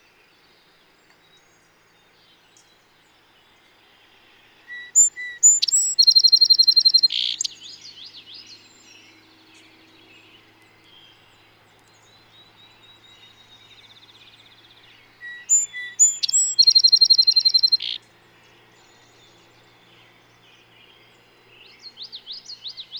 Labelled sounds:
Song Sparrow (Melospiza melodia)
- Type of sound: song